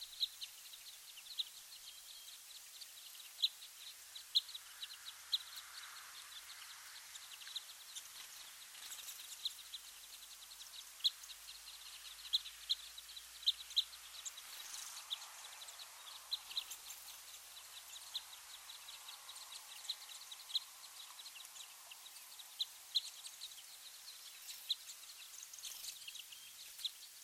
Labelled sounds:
Red Crossbill (Loxia curvirostra)